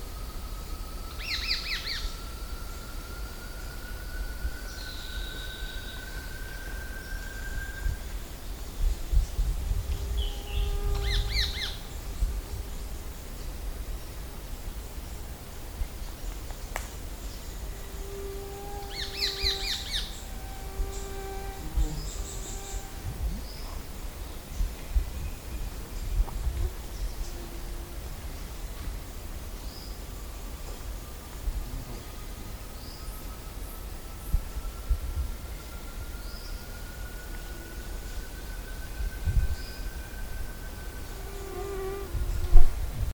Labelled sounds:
Cryptic Antthrush (Chamaeza meruloides)
- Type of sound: song